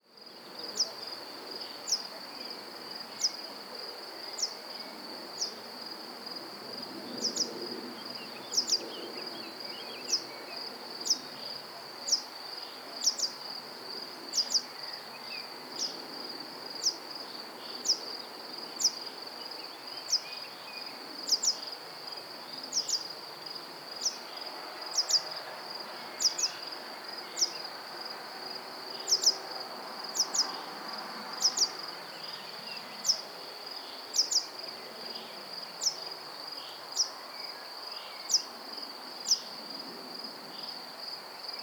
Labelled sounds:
Common Chaffinch (Fringilla coelebs)
- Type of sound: call
- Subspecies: coelebs
- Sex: male
- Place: Fournels, Lozère, Languedoc-Roussillon Midi-Pyrénées, France
- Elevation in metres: 1000
- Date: 2016-06-03 20:00
- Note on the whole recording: A male making a weird wagtail-like call. Flight calls and one regular call from the same bird at the end on the recording. Same bird as XC328001. High-pass filtered (500Hz, 12dB)